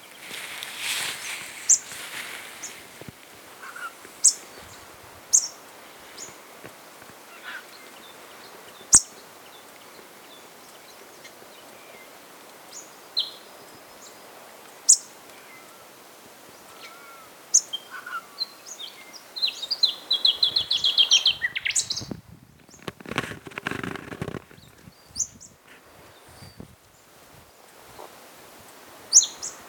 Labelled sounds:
Noisy Scrubbird (Atrichornis clamosus)